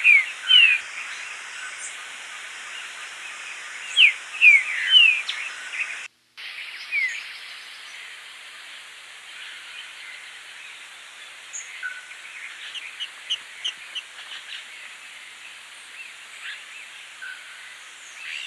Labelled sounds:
Green-winged Saltator (Saltator similis)